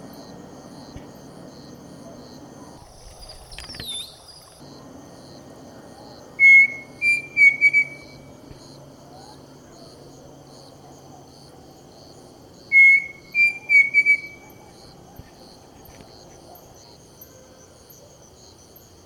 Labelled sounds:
Pavonine Cuckoo (Dromococcyx pavoninus)
- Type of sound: song